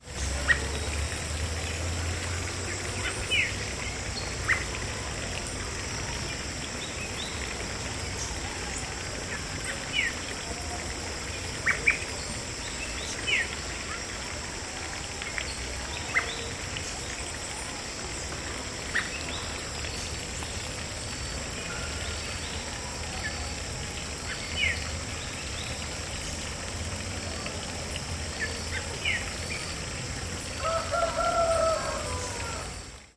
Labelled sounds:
Black-billed Thrush (Turdus ignobilis)
- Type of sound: call
- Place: Altamira Edo Barinas, Venezuela
- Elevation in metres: 750
- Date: 2012-02-02 00:00